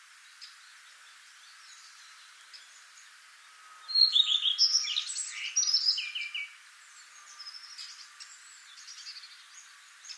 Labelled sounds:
Common Redstart (Phoenicurus phoenicurus)
- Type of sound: Song